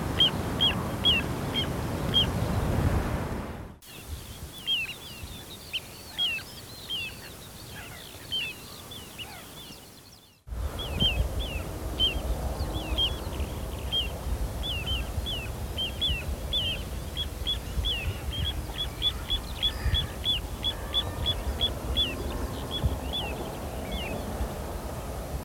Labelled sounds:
Little Ringed Plover (Charadrius dubius)
- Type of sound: song